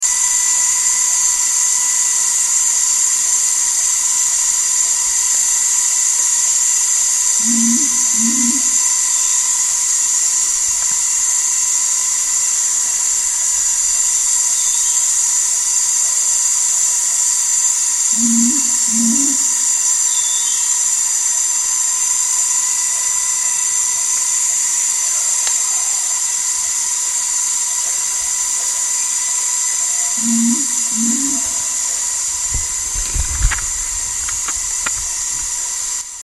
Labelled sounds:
Pink-bellied Imperial Pigeon (Ducula poliocephala)
- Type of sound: song
- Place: PICOP, Bislig, Mindanao, Philippines
- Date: 2009-05-07 09:00